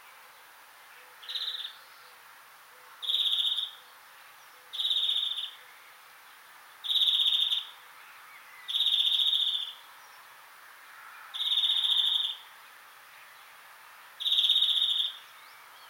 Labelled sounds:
European Greenfinch (Chloris chloris)
- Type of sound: call
- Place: Bodegraven, Bodegraven-Reeuwijk, Zuid-Holland, Netherlands
- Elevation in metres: 0
- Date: 2020-05-03 6:44